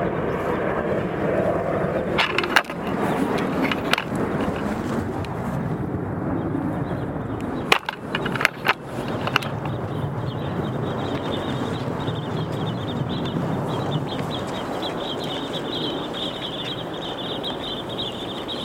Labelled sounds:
Parrot Crossbill (Loxia pytyopsittacus)
- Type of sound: flight call